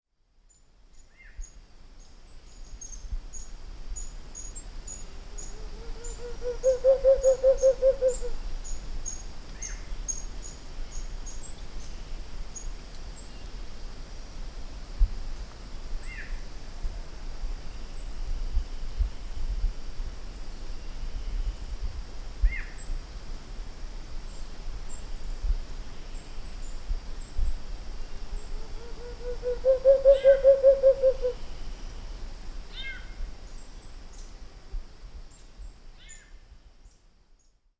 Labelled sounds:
Variegated Antpitta (Grallaria varia)
- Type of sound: Song
- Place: Campo Belo do Sul - Santa Catarina State, Brazil
- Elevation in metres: 1017
- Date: 2012-02-04 20:05